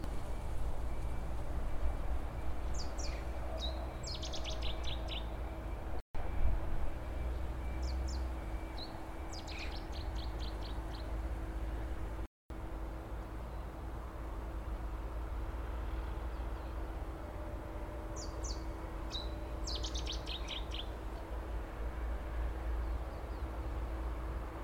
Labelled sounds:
Cetti's Warbler (Cettia cetti)
- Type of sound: song
- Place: Alt Camp (near El Pla de Santa Maria), Tarragona, Catalunya, Spain
- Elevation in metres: 320
- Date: 2020-09-21 08:00
- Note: intervals shortened and signalled by silence breaks